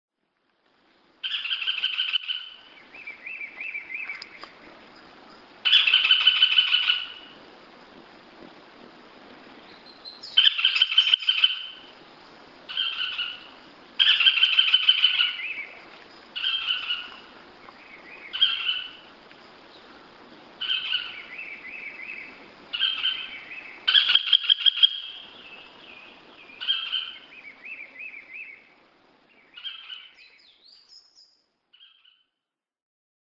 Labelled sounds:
White-eyed Foliage-gleaner (Automolus leucophthalmus)
- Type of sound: song
- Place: APA Capivari Monos, São Paulo, SP, Brazil
- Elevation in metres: 700
- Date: 2009-05-03 09:00